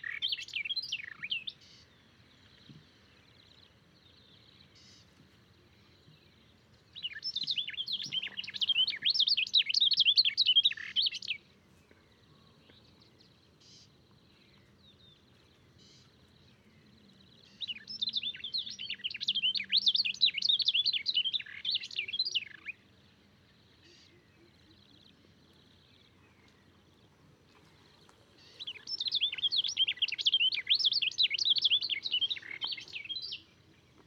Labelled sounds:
Swamp Grass Babbler (Laticilla cinerascens)
- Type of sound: song